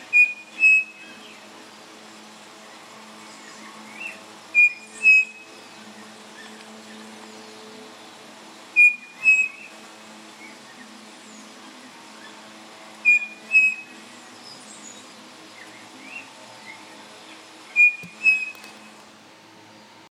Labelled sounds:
Striped Cuckoo (Tapera naevia)
- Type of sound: song